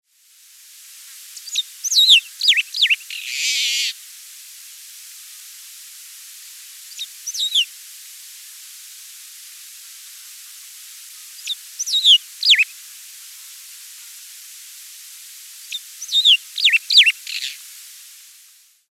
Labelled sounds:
Long-tailed Meadowlark (Leistes loyca)
- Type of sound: song
- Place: Puerto Madryn, Chubut, Argentina
- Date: 2003-03-11